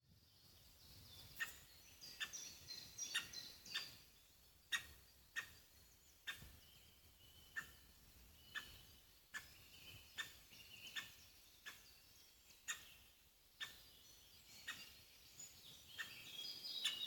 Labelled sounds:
White-backed Woodpecker (Dendrocopos leucotos)
- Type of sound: call
- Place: Sobibór, włodawski, lubelskie, Poland
- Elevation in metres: 170
- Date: 2016-04-16 10:30